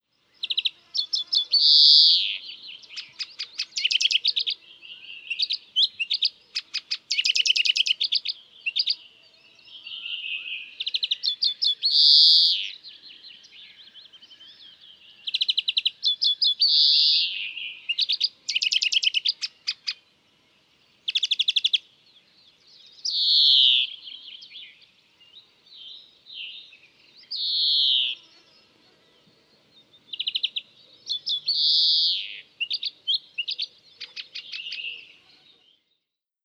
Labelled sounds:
European Greenfinch (Chloris chloris)
- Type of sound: song
- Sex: male
- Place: RC-flygfältet, Vännäs Municipality, Västerbottens län, Sweden
- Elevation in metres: 80
- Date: 2021-06-09 07:00